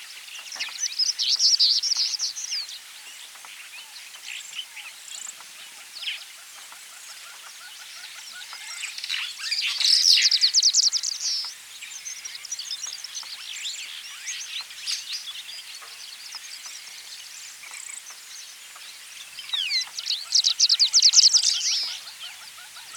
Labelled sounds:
Foxy Lark (Calendulauda alopex)